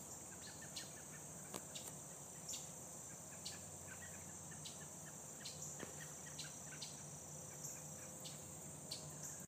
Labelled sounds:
Ovenbird (Seiurus aurocapilla)
- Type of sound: call
- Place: East Lansing, Ingham County, Michigan, United States
- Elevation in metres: 260
- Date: 2014-09-17 10:30
- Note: This unknown bird was attracted a track of Black-capped Chickadees scolding an Eastern Screech-Owl. It was very skulky in a dense bush in the understory, and I only got enough of a look to see that it had pale flanks and slightly darker wings. I know many of the eastern warbler chip notes, but this one had me baffled. Anyone have suggestions of the identity?